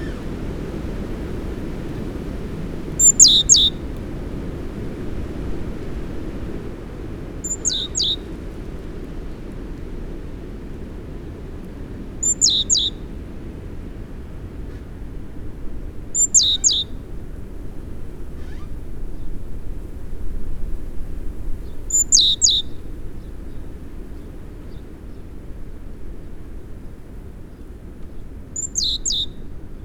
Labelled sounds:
Great Tit (Parus major)
- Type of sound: call